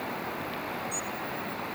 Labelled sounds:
European Robin (Erithacus rubecula)
- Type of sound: flight call, nocturnal flight call
- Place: Ouessant, Finistère, Bretagne, France
- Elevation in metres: 30
- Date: 2020-08-17 01:00